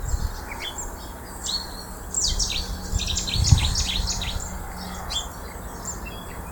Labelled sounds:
Cetti's Warbler (Cettia cetti)
- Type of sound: song
- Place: Sérignan, Hérault, Occitanie, France
- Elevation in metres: 10
- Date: 2020-04-16 15:10